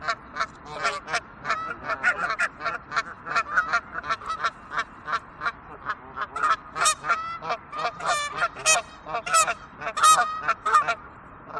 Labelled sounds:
Canada Goose (Branta canadensis)
- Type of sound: call